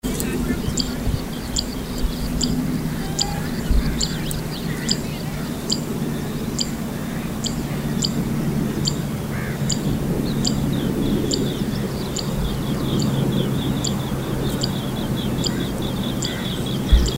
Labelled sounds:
Zitting Cisticola (Cisticola juncidis)
- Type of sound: song
- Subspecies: cursitans
- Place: Sultanpur Bird Sanctuary, India
- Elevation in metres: 200
- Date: 2011-03-06
- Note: Singing in flight at the back of the sanctuary